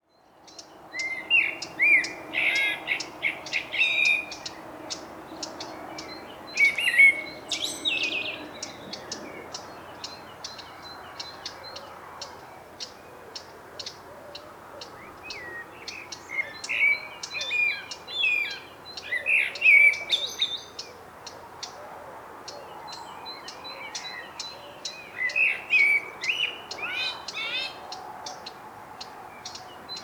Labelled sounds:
Common Blackbird (Turdus merula)
- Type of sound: song
- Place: Ribeira da Assêca - Ponte São Domingos, Tavira, Faro, Portugal
- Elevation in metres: 10
- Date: 2022-03-16 17:52